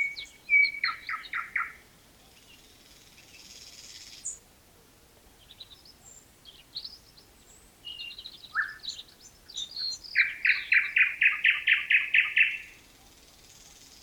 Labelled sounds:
Thrush Nightingale (Luscinia luscinia)
- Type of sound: song